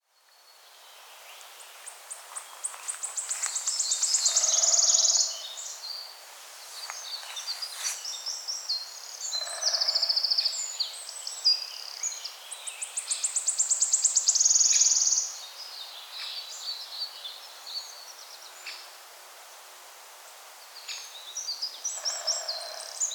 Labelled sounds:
Wood Warbler (Phylloscopus sibilatrix)
- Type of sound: song
- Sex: male
- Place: Rheden, Rheden, Gelderland, Netherlands
- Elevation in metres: 80
- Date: 2014-04-19 11:45
- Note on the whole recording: Modified slightly (high-pass filtering, noise removal)